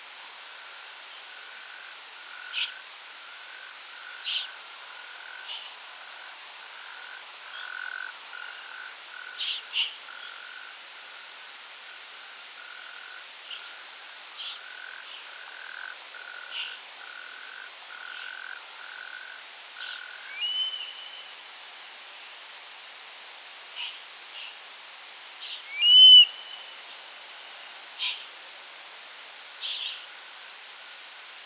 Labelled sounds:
Eurasian Stone-curlew (Burhinus oedicnemus)